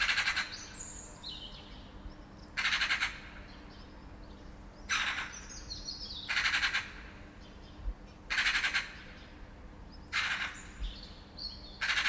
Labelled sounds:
Eurasian Magpie (Pica pica)
- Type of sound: alarm call